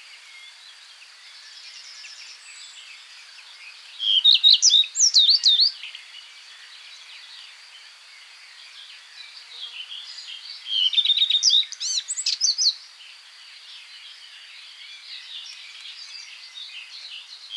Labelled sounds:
Common Redstart (Phoenicurus phoenicurus)
- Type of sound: song